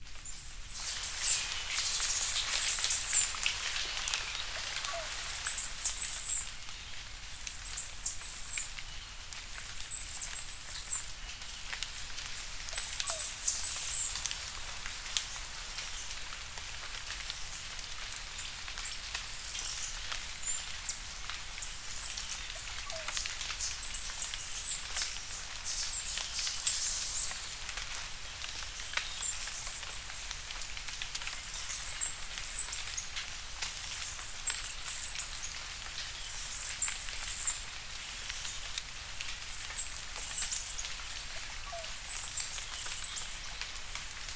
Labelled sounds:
Chestnut-capped Brushfinch (Arremon brunneinucha)
- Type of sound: song
- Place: San Isidro lodge, Napo, Ecuador
- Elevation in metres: 1800
- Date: 2006-02-19 16:00
- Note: ID certainty 100%. (Archiv. tape 193 side B track 19 seq. A)